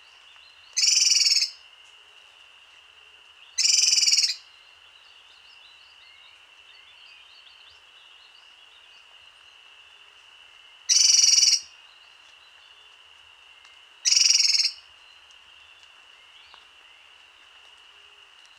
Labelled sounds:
Brown-rumped Tapaculo (Scytalopus latebricola)
- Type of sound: call